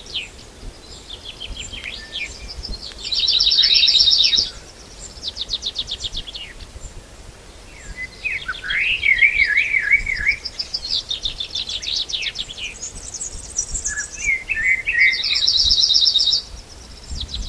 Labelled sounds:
Cirl Bunting (Emberiza cirlus)
- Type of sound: song